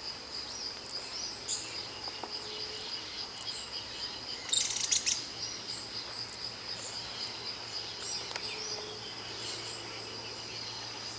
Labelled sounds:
Minas Gerais Tyrannulet (Phylloscartes roquettei)
- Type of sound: song